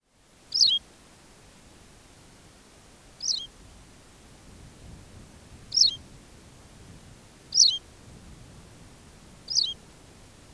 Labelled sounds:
Berthelot's Pipit (Anthus berthelotii)
- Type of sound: song
- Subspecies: berthelotii
- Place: Madeira, Madeira, Portugal
- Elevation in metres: 1400
- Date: 2016-04-28 15:50
- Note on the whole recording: Same bird as XC315222 and XC315223